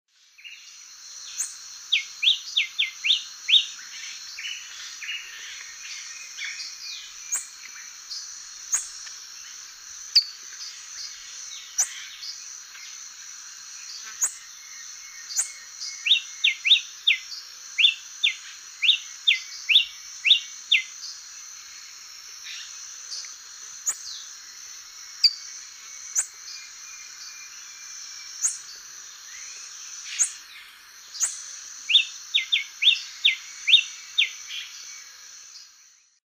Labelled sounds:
Masked Crimson Tanager (Ramphocelus nigrogularis)
- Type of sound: call, song
- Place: Sucumbíos: 'La Selva Jungle Lodge', n bank Río Napo, Ecuador
- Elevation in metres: 220